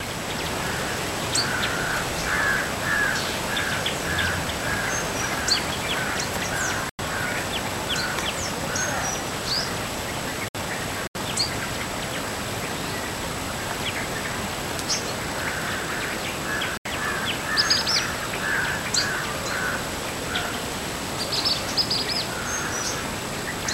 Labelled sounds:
Forest Wagtail (Dendronanthus indicus)
- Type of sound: call
- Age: adult
- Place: Oddankaranai, Kanchipuram, Tamil Nadu, India
- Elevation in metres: 40
- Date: 2014-01-21 12:00